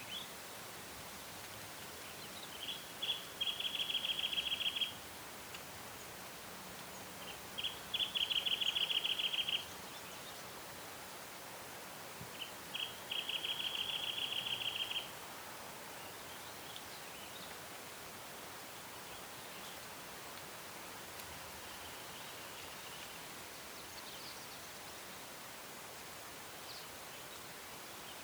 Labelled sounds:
Wrentit (Chamaea fasciata)
- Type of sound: song